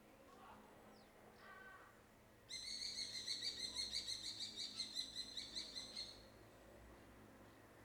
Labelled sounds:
Common Kestrel (Falco tinnunculus)
- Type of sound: call
- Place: Ulrum, Het Hogeland, Groningen, Netherlands
- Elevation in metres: 0
- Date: 2022-08-14 21:47
- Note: Recorder: Zoom H6 Editing: Audacity (High-pass filter 250Hz/6dB)